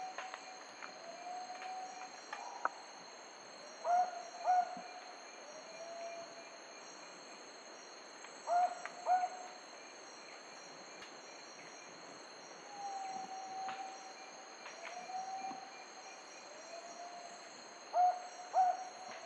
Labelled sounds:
Mentawai Scops Owl (Otus mentawi)